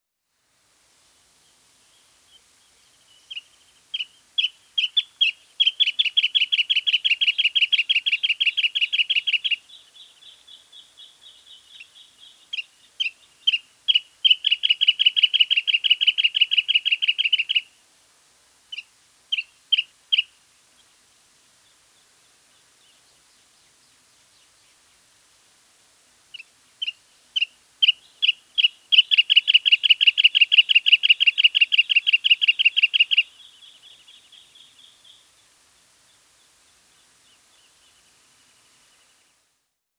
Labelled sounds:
Wrentit (Chamaea fasciata)
- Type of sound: song
- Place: Mother Grundy Truck Trail, Jamul, San Diego County, California, United States
- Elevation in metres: 800
- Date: 2023-07-05 05:36